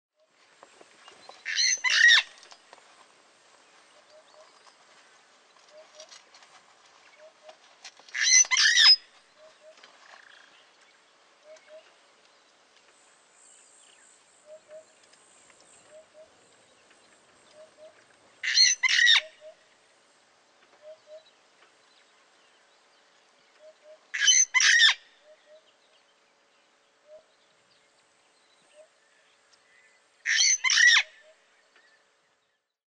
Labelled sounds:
Burchell's Starling (Lamprotornis australis)
- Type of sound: call
- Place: Mahango Game reserve, Namibia
- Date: 2016-11-18 8:00